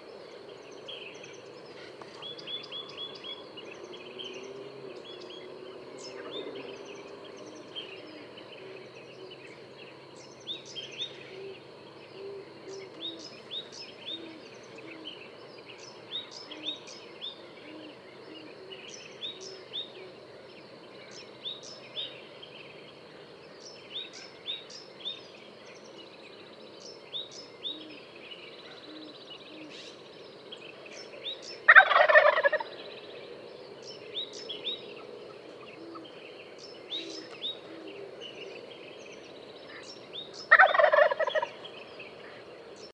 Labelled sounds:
Wild Turkey (Meleagris gallopavo)
- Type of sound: call